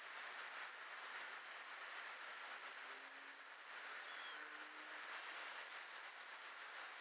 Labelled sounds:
Dunlin (Calidris alpina)
- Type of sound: nocturnal flight call
- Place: Plaça Vila VNG - Catalunya, Spain
- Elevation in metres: 20
- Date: 2022-12-01 06:21